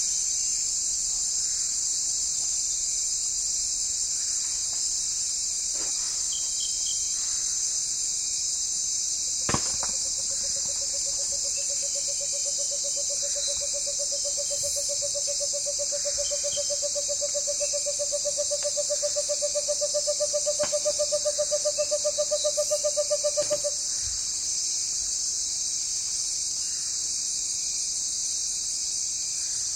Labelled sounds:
Tawny-bellied Screech Owl (Megascops watsonii)